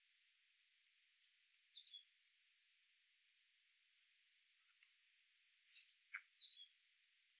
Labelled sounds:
Chestnut-headed Tesia (Cettia castaneocoronata)
- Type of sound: song
- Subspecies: abadiei
- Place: Bản Bo, Tam Đường District, Lai Chau, Vietnam
- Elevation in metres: 3000
- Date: 2023-11-18 13:30